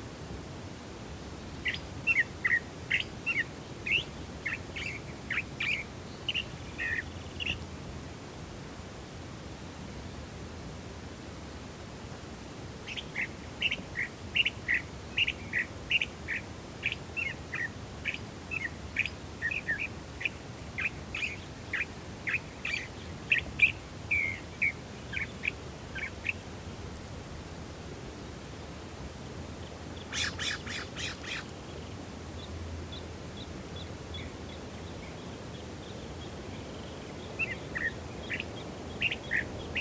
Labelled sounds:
California Thrasher (Toxostoma redivivum)
- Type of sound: song